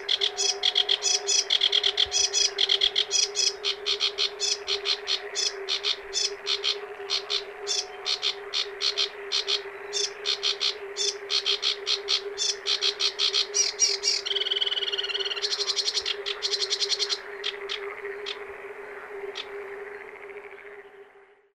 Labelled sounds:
Sedge Warbler (Acrocephalus schoenobaenus)
- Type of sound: song